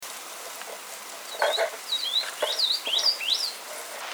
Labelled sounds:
Red-breasted Chat (Granatellus venustus)
- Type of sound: song
- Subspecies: venustus
- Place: Cañon del Sumidero, Chiapas, Mexico
- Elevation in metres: 1200
- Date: 2015-03-21 16:25
- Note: Probably the same bird as XC260246, XC260247